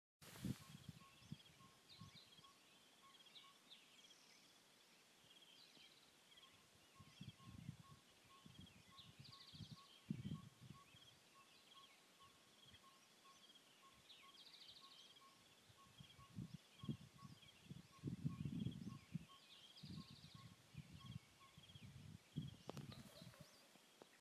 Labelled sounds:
Northern Pygmy Owl (Glaucidium californicum)
- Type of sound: call
- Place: San Simon, Cochise County, Arizona, United States
- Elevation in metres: 1900
- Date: 2018-06-08 04:30